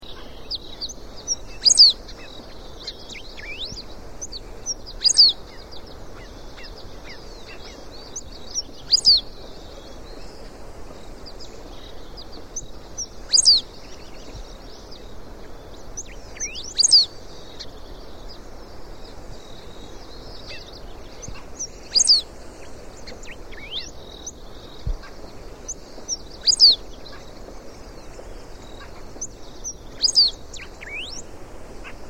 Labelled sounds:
Pampa Finch (Embernagra platensis)
- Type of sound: song
- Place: Camillaya, near Inquisivi, La Paz, Bolivia
- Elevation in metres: 2750
- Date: 1993-12-05 6:00